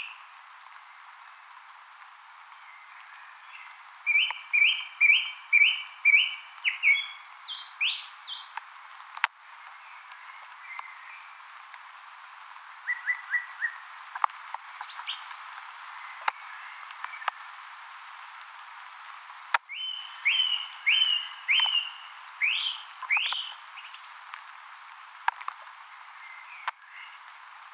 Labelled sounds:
Song Thrush (Turdus philomelos)
- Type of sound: song